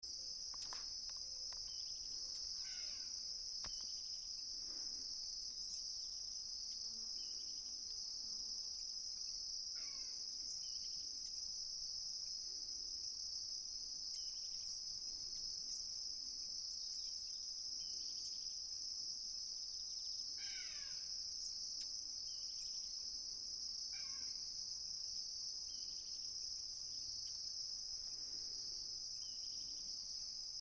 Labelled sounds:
Bran-colored Flycatcher (Myiophobus fasciatus)
- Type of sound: song
- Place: Piracaia, São Paulo, Brazil
- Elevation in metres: 1100
- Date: 2014-02-15 10:30